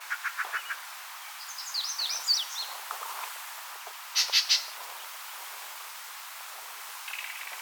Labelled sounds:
Yellow-breasted Chat (Icteria virens)
- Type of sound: song
- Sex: male
- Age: adult
- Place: Bake Oven Creek, Maupin, Wasco County, Oregon, United States
- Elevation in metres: 280
- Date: 2020-06-11 14:26